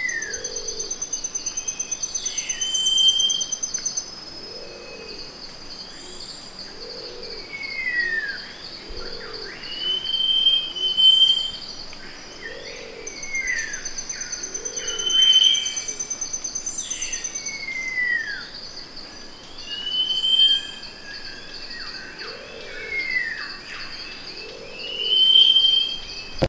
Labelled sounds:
Chestnut-bellied Monarch (Monarcha castaneiventris)
- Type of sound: song